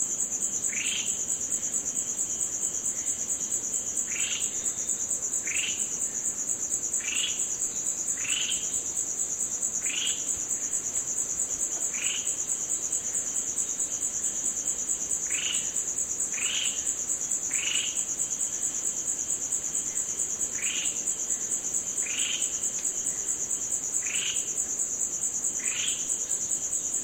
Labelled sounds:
Plain Greenbul (Eurillas curvirostris)
- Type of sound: call
- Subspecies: leonina
- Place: Parc National du Banco, Ivory Coast
- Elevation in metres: 30
- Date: 2016-04-26 09:15